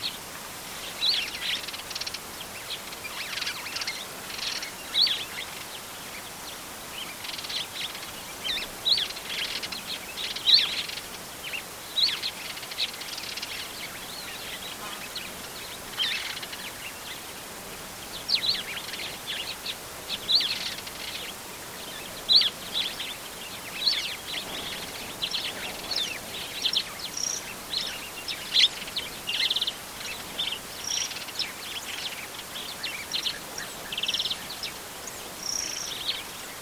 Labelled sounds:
Cape Sparrow (Passer melanurus)
- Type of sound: call
- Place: Graaff-Reinet, Western District, Eastern Cape, South Africa
- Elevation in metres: 800
- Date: 2017-11-08 08:30